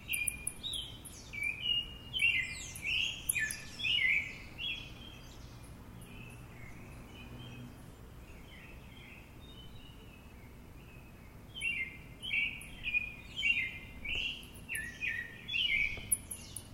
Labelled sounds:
Black-billed Thrush (Turdus ignobilis)
- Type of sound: dawn song